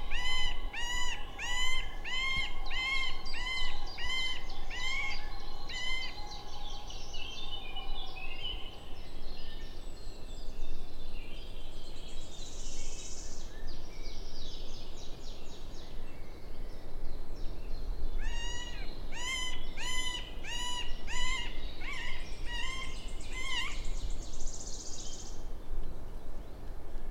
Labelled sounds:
Middle Spotted Woodpecker (Dendrocoptes medius)
- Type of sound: song